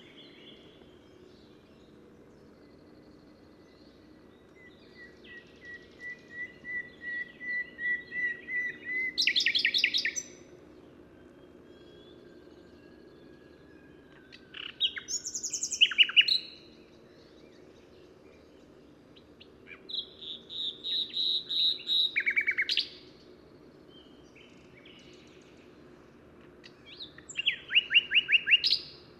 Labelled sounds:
Common Nightingale (Luscinia megarhynchos)
- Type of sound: song